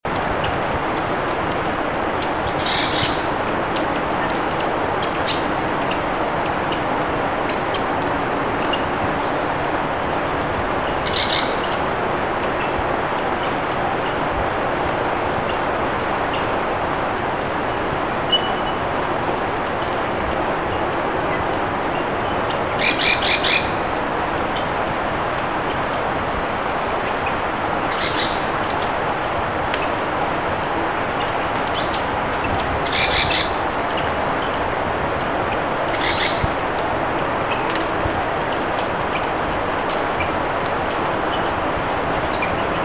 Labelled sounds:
Philippine Pygmy Woodpecker (Yungipicus maculatus)
- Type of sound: call
- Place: Impalutao, Bukidnon Province, Mindanao, Philippines
- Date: 1997-01-07
- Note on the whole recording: ratchet-like alarm calls